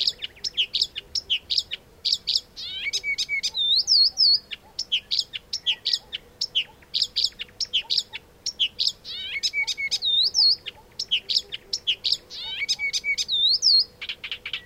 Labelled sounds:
Blyth's Reed Warbler (Acrocephalus dumetorum)
- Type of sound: song